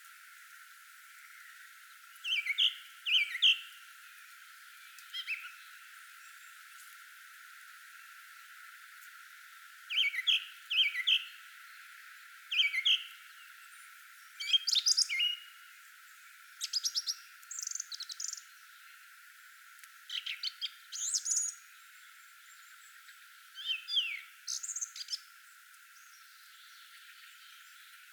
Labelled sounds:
Song Thrush (Turdus philomelos)
- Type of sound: song